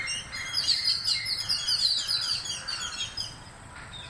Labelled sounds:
Yellow-billed Babbler (Argya affinis)
- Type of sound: call
- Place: IIT Madras, Chennai, Tamil Nadu, India
- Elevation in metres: 10
- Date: 2015-08-09 16:30